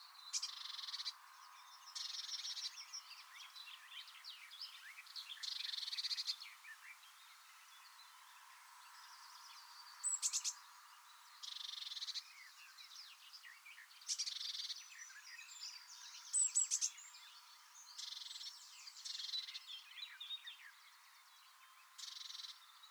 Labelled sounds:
Eurasian Blue Tit (Cyanistes caeruleus)
- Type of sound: call
- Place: Corlay, France
- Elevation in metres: 220
- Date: 2023-05-23 09:30
- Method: in the hand